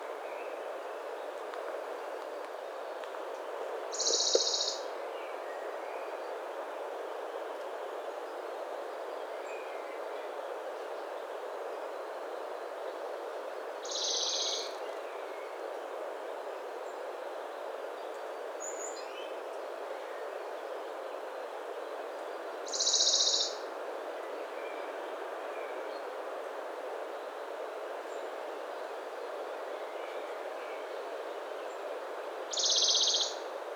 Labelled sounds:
Western Bonelli's Warbler (Phylloscopus bonelli)
- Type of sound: song
- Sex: male
- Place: Puget-Théniers, Alpes-Maritimes, Provence-Alpes-Côte d'Azur, France
- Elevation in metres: 420
- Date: 2020-05-06 08:30